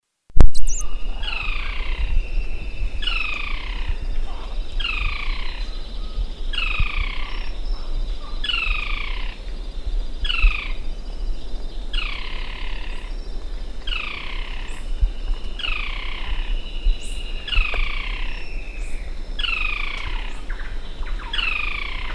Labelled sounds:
Chestnut-crowned Foliage-gleaner (Automolus rufipileatus)
- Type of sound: call
- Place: Pousada Rio Azul, PA, Brazil
- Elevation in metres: 240
- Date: 2007-08-03 06:31